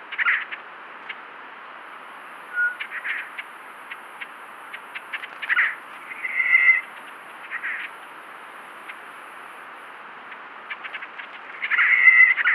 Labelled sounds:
Woodward's Batis (Batis fratrum)
- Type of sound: song